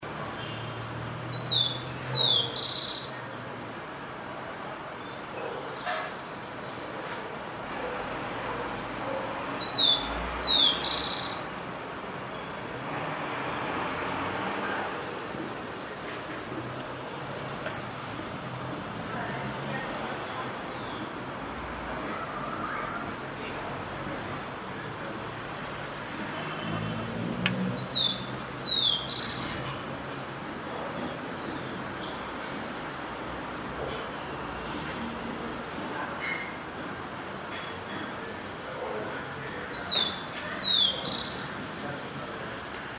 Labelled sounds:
Rufous-collared Sparrow (Zonotrichia capensis)
- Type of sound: song
- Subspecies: costaricensis
- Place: Hoya de Loja - Área Urbana, Ecuador
- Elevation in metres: 2100
- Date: 2012-09-07 17:30
- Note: Especie muy común al interior de la ciudad y sus alrededores